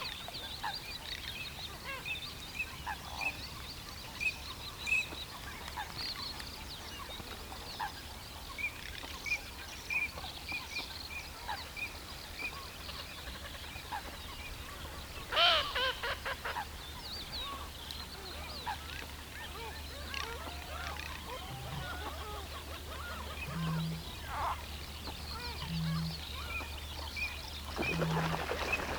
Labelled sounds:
Eurasian Teal (Anas crecca)